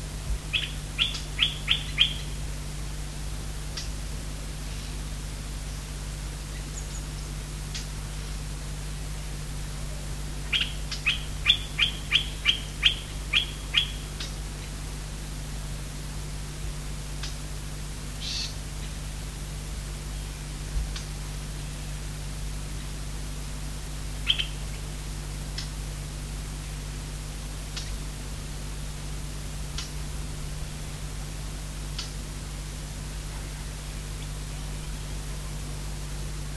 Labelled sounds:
Yellow-throated Bulbul (Pycnonotus xantholaemus)
- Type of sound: call